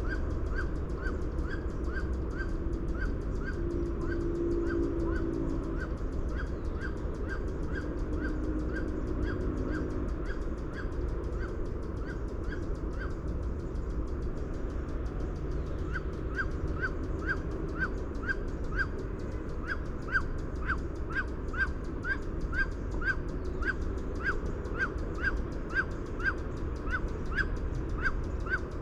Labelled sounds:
Andean Guan (Penelope montagnii)
- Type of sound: alarm call